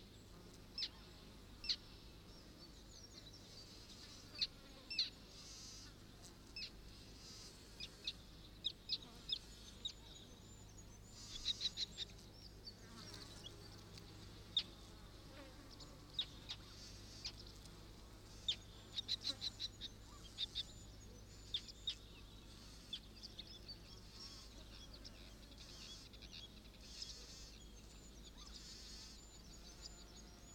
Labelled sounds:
Arctic Tern (Sterna paradisaea)